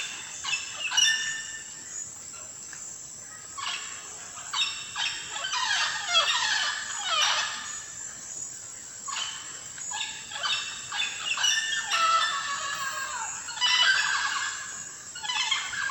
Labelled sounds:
Southern Mealy Amazon (Amazona farinosa)
- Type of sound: song